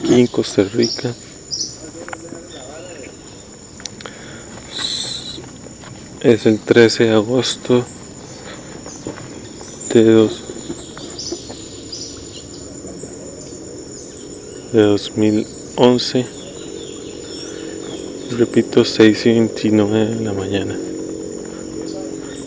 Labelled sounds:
Scaly-breasted Hummingbird (Phaeochroa cuvierii)
- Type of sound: song